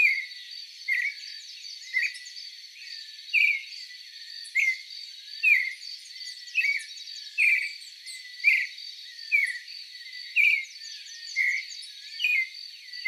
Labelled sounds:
Maranon Thrush (Turdus maranonicus)
- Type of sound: song